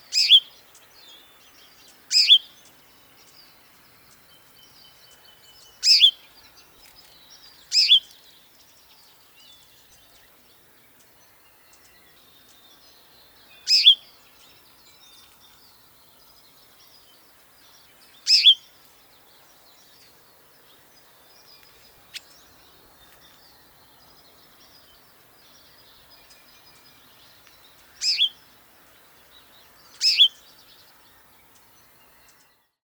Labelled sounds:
Hutton's Vireo (Vireo huttoni)